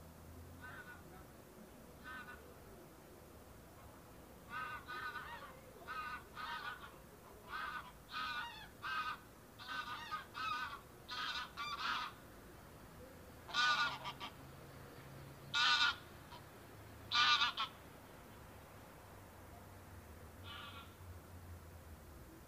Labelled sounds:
Greylag Goose (Anser anser)
- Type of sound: nocturnal flight call
- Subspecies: anser
- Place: IJsselstein, IJsselstein, Utrecht, Netherlands
- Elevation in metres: 0
- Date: 2020-10-16 19:27